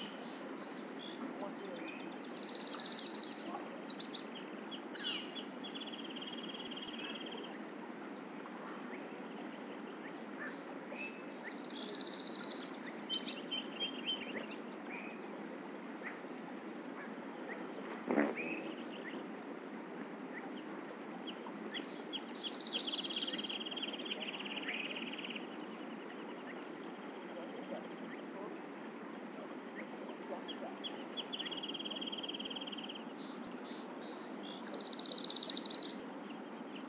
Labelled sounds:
Northern Parula (Setophaga americana)
- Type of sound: song